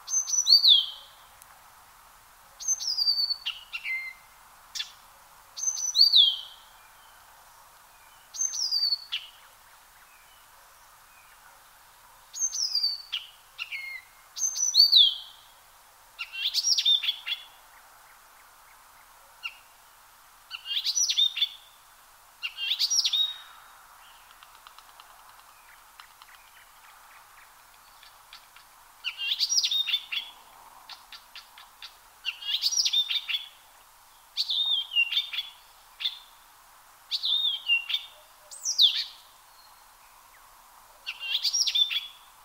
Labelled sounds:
Blyth's Reed Warbler (Acrocephalus dumetorum)